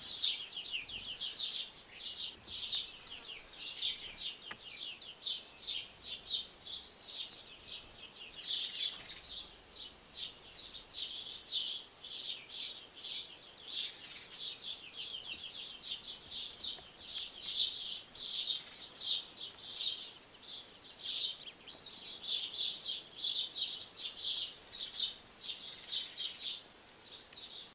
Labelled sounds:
House Sparrow (Passer domesticus)